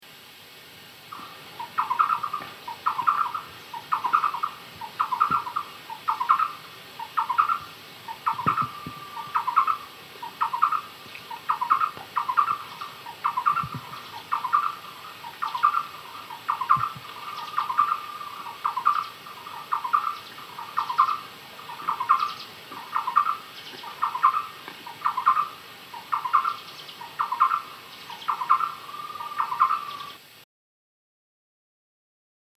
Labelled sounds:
Indochinese Barbet (Psilopogon annamensis)
- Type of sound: song
- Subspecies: annamensis
- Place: Vietnam